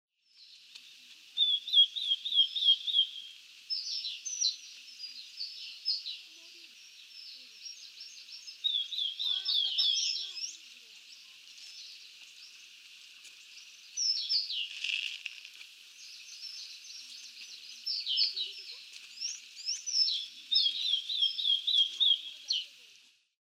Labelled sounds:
Whiskered Yuhina (Yuhina flavicollis)